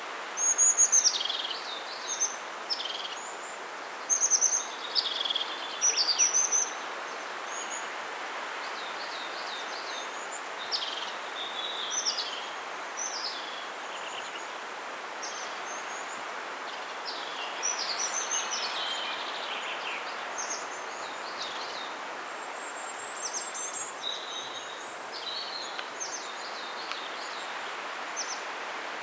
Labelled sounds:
European Crested Tit (Lophophanes cristatus)
- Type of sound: call
- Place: La Jacetania (near Villanúa), Huesca, Aragón, Spain
- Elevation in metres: 1700
- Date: 2020-06-21 20:30